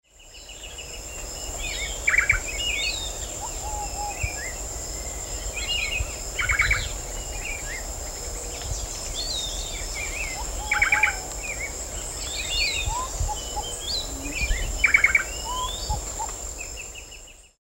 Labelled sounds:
Bay Wren (Cantorchilus nigricapillus)
- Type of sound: call
- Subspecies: connectens
- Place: Esmeraldas: Playa de Oro, village and vicinity, Río Santiago, Ecuador
- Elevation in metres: 60